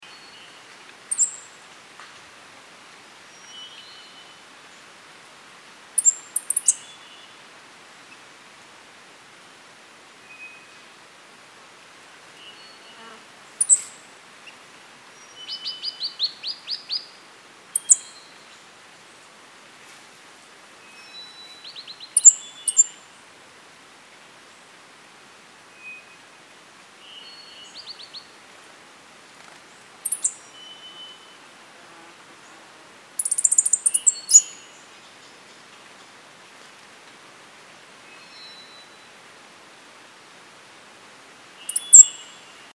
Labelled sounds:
Black-cheeked Warbler (Basileuterus melanogenys)
- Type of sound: call, song
- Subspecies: melanogenys
- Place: Providencia Rd, Los Quetzales NP, San José, Costa Rica
- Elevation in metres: 2900
- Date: 2019-02-14